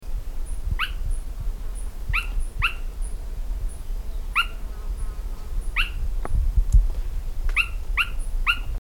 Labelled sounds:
Blackish Tapaculo (Scytalopus latrans)
- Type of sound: call
- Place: Celica, Loja, Ecuador
- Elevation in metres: 2200
- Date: 2005-04-18 16:00